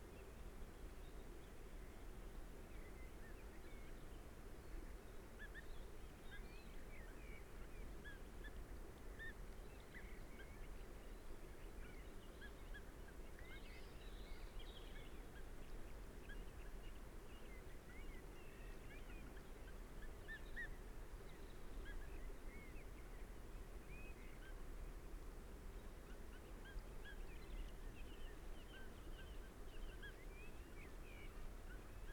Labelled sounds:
Common Redshank (Tringa totanus)
- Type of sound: call